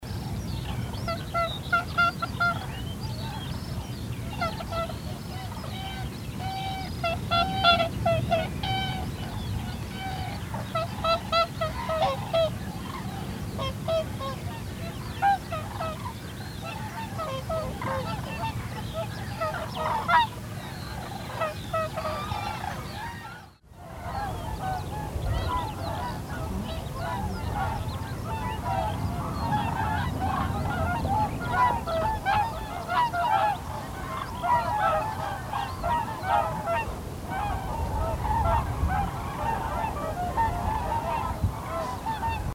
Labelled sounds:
Whooper Swan (Cygnus cygnus)
- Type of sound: call, flight call
- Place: Yngsjoe Kapel, Sweden
- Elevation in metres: 4
- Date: 2010-03-28 13:00